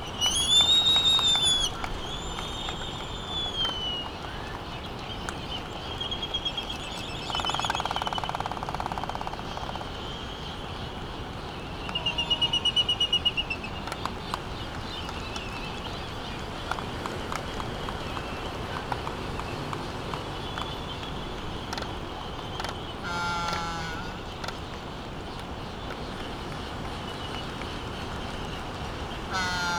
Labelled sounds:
Laysan Albatross (Phoebastria immutabilis)
- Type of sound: display